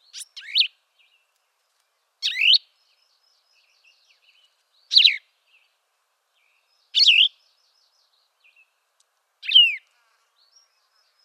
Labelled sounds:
Plumbeous Vireo (Vireo plumbeus)
- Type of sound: song